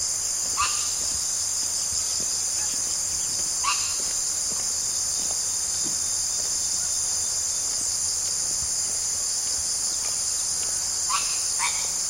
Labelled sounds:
Halmahera Paradise-crow (Lycocorax pyrrhopterus)
- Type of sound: call
- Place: Weda, Central Halmahera, North Maluku, Indonesia
- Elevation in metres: 200
- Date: 2013-09-15 10:30